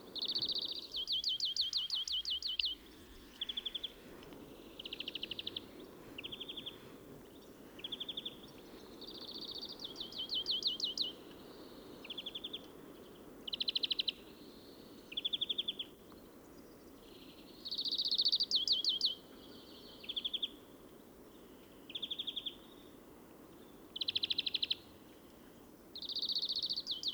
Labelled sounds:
European Greenfinch (Chloris chloris)
- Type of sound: song
- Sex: male
- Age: adult
- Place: Stange, Innlandet, Norway
- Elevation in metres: 150
- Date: 2021-03-25 14:35